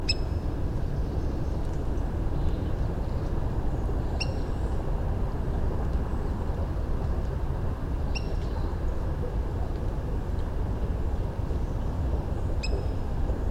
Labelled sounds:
Black-headed Grosbeak (Pheucticus melanocephalus)
- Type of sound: call
- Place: Mex DF entrance Desierto de los Leones, Mexico
- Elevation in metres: 2900
- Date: 2016-11-01 08:00